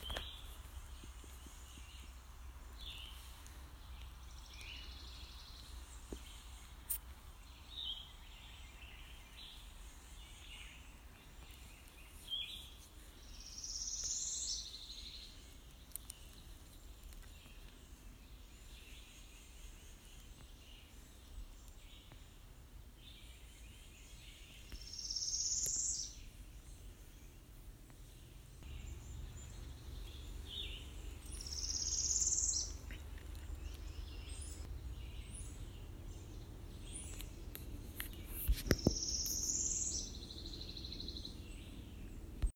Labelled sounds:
Northern Parula (Setophaga americana)
- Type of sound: song
- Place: Cedar Falls County Park, Greenville County, South Carolina, United States
- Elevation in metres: 200
- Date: 2018-06-09 09:40